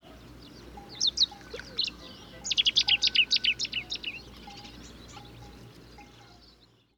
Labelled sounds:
Cetti's Warbler (Cettia cetti)
- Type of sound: song
- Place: PO de Arrocampo, Saucedilla, Extremadura, Spain
- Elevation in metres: 260
- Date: 2013-04-07 11:41